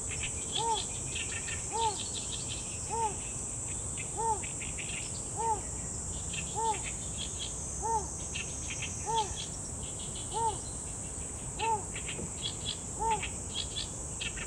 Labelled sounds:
Yellow Bittern (Ixobrychus sinensis)
- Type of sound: song